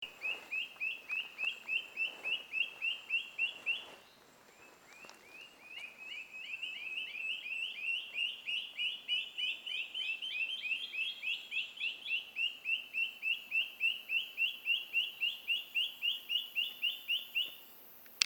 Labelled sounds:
Wing-banded Antbird (Myrmornis torquata)
- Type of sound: song
- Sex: female, male
- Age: adult
- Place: Torti, San Francisco Nature Reserve, Panama
- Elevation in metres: 320
- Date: 2017-01-24 10:30
- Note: Male singing in the foreground, female responding in background. Lowland forest, both birds seen at trailside, 1 meter above the ground. Original recording, not modified